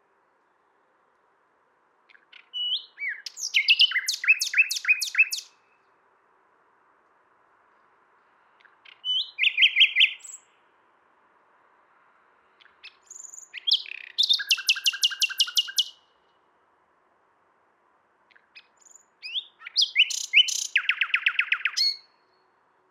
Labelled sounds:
Common Nightingale (Luscinia megarhynchos)
- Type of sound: song